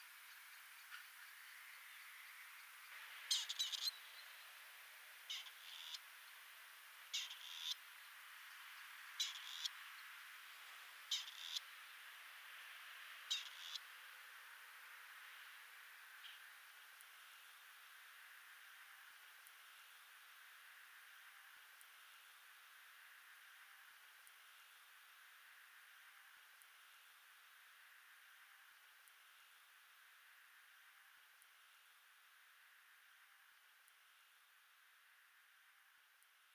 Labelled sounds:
Grey Partridge (Perdix perdix)
- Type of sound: song